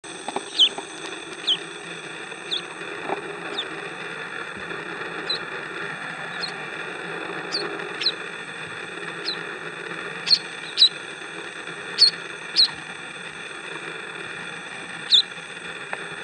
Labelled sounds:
Masked Finfoot (Heliopais personatus)
- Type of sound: call
- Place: Sarankhola Upazila, Bagerhat District, Khulna Division, Bangladesh
- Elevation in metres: 10
- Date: 2011-08-25 14:30
- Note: Masked Finfoot chick